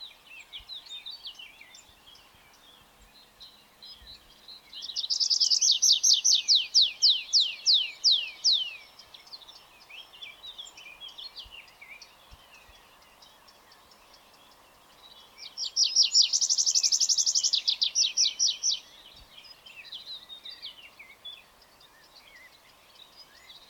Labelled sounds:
Tree Pipit (Anthus trivialis)
- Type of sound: song